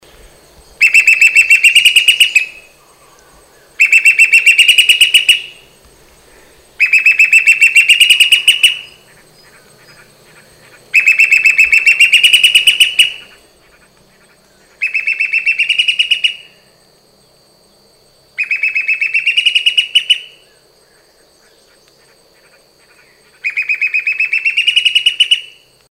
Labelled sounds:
White-breasted Mesite (Mesitornis variegatus)
- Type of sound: song
- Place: Ankarafantsika National Park, Mahajanga Province, Madagascar
- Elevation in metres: 110
- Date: 2013-12-03 09:30